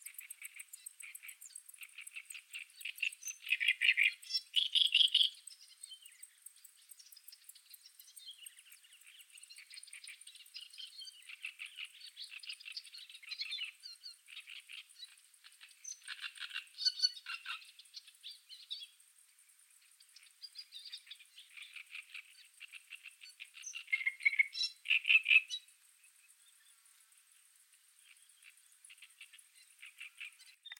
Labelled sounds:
Great Reed Warbler (Acrocephalus arundinaceus)
- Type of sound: song